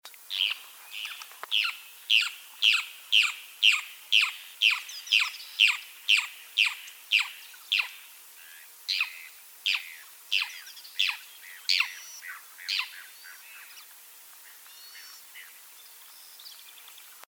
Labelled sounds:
Brown Cacholote (Pseudoseisura lophotes)
- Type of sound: song
- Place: Estancia Perforacion, Santa Cruz dept., Bolivia
- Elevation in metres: 480
- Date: 2001-09-27 08:30
- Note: Natural songs from an unseen pair about 2m up in chaco vegetation